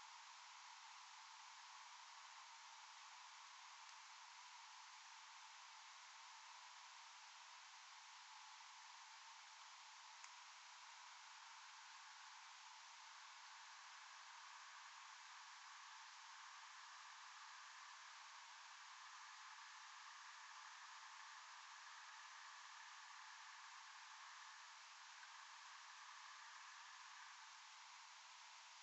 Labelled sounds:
European Nightjar (Caprimulgus europaeus)
- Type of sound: song